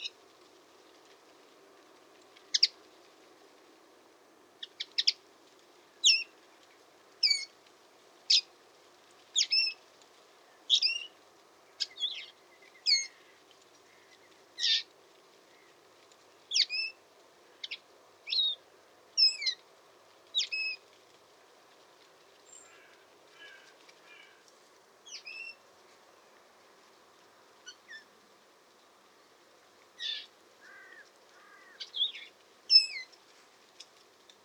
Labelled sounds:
Common Linnet (Linaria cannabina)